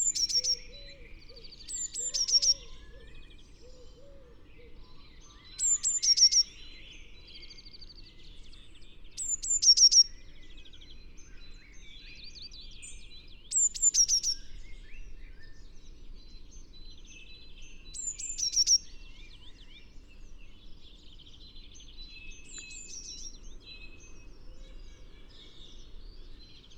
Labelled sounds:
Eurasian Blue Tit (Cyanistes caeruleus)
- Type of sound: call